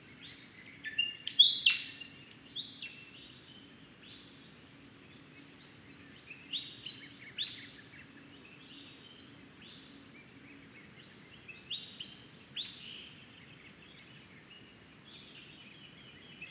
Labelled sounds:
Willie Wagtail (Rhipidura leucophrys)